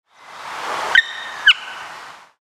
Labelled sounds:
Black Woodpecker (Dryocopus martius)
- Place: Perlacher Forst, Oberbayern, Bayern, Germany
- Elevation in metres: 550